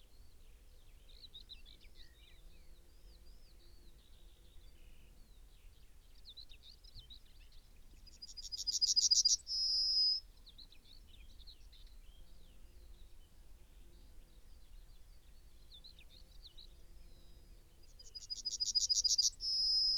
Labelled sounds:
Yellowhammer (Emberiza citrinella)
- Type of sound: song